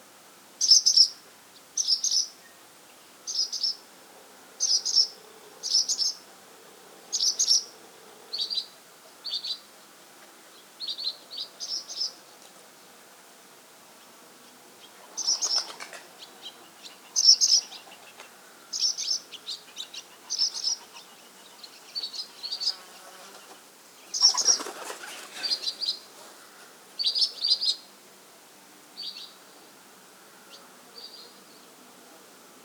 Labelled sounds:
Barn Swallow (Hirundo rustica)